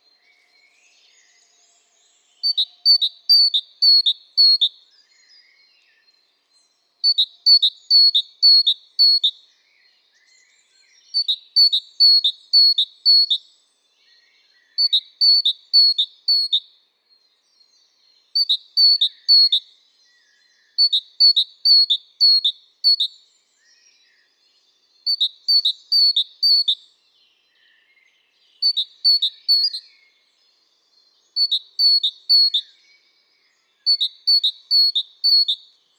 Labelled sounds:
Great Tit (Parus major)
- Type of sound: song